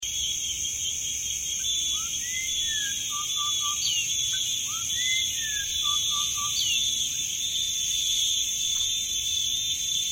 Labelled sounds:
Antioquia Wren (Thryophilus sernai)
- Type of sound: song
- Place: Colombia Corralito, San Jeronimo, Cauca Valley, Antioquia, Colombia
- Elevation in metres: 500
- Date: 2012-06-23 09:00